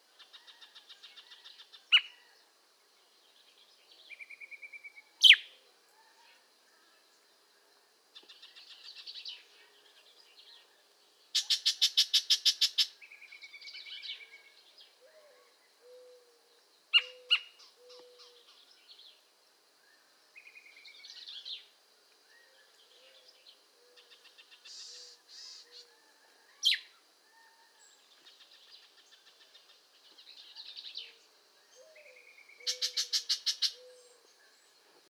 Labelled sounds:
Yellow-breasted Chat (Icteria virens)
- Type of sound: song